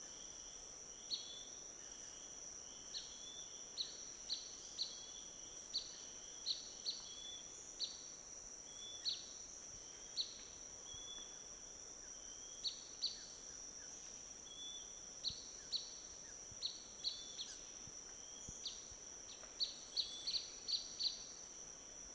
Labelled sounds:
Blackish Pewee (Contopus nigrescens)
- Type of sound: call
- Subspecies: nigrescens
- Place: Rio Bigal Biological Reserve, Orellana, Ecuador
- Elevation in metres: 950
- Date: 2014-12-02 16:00